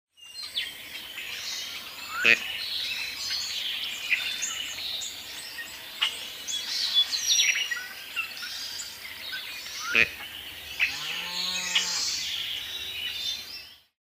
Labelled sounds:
Gadwall (Mareca strepera)
- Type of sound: call
- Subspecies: strepera
- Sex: male
- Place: Fort Pierre National Grasslands, South Dakota, United States
- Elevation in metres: 600
- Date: 2015-05-26 07:36
- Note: in small farm pond surrounded by cottonwood trees